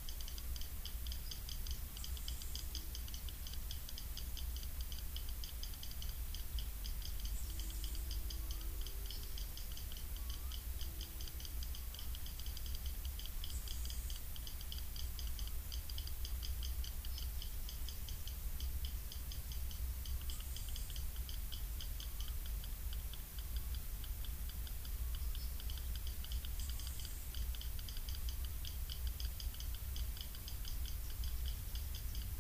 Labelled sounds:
Yellow Rail (Coturnicops noveboracensis)
- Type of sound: song